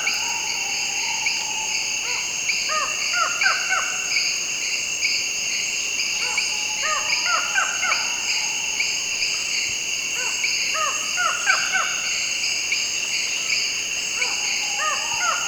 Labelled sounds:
Lined Forest Falcon (Micrastur gilvicollis)
- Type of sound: call